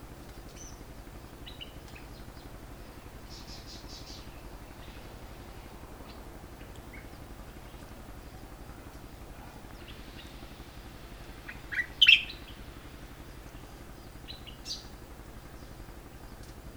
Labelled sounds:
Common Bulbul (Pycnonotus barbatus)